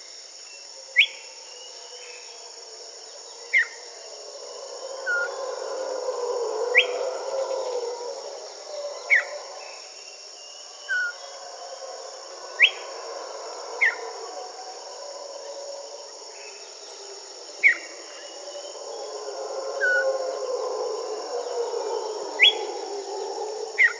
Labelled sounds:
Black-striped Sparrow (Arremonops conirostris)
- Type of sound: call, song
- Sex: female
- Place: Achiote Road, Colón Province, Panama
- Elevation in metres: 30
- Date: 2019-01-27 06:00